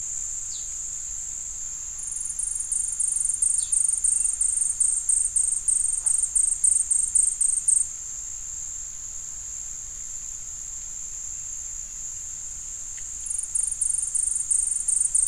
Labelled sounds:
Gilded Sapphire (Hylocharis chrysura)
- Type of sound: song
- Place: Transpantaneira, Mato Grosso, Brazil
- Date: 2005-07-29 11:45
- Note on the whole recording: ID certainty 95%. (Archiv. tape 377 side B track 12 seq. A)